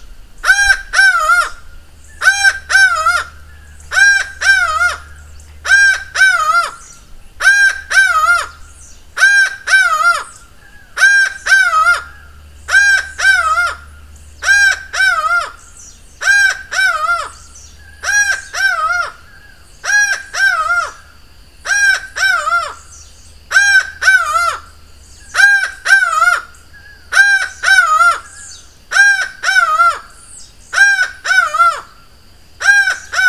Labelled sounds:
Laughing Falcon (Herpetotheres cachinnans)
- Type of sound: song